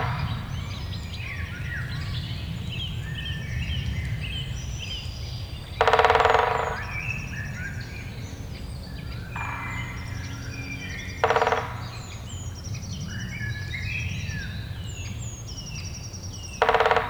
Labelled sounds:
Great Spotted Woodpecker (Dendrocopos major)